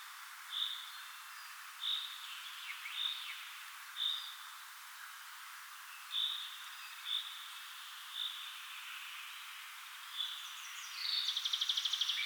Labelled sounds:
Common Chaffinch (Fringilla coelebs)